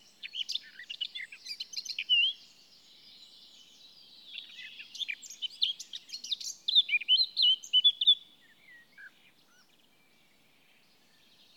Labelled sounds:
Eurasian Blackcap (Sylvia atricapilla)
- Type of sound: song